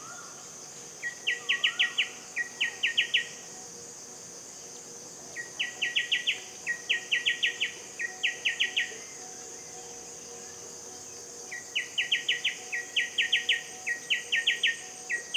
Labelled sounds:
Pin-striped Tit-Babbler (Mixornis gularis)
- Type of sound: song